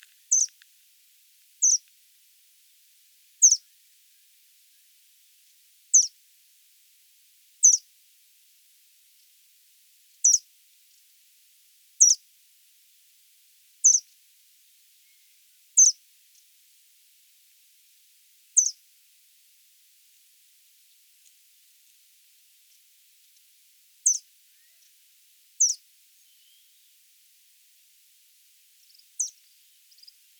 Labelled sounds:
Verdin (Auriparus flaviceps)
- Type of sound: call
- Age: adult
- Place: Salina, Sinaloa, Mexico
- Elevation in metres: 0
- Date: 2020-06-29 06:30
- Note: Mic. parabólico MA1Len 13" en Tascam DR40-X